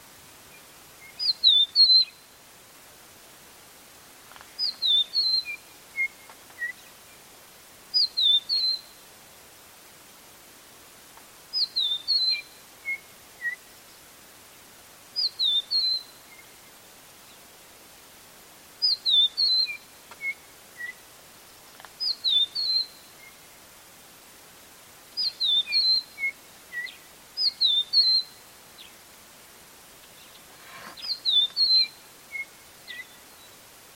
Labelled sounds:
Rufous-naped Lark (Mirafra africana)
- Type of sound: call
- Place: Somerset East, Western District, Eastern Cape, South Africa
- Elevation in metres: 800
- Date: 2018-02-23 08:00